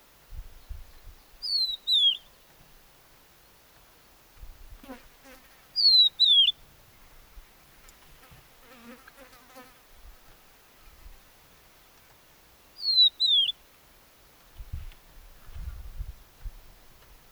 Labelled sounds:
Rufous-naped Lark (Mirafra africana)
- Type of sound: song